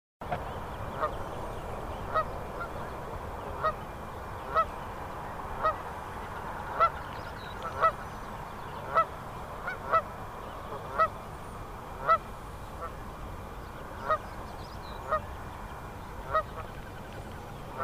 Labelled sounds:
Canada Goose (Branta canadensis)
- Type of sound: song
- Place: Aarungen, Aas, Akershus, Norway
- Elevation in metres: 40
- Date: 2004-04-11